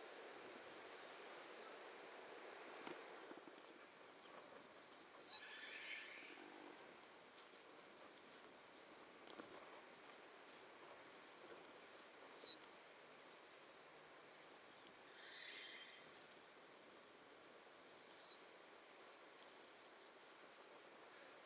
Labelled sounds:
Pine Bunting (Emberiza leucocephalos)
- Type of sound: call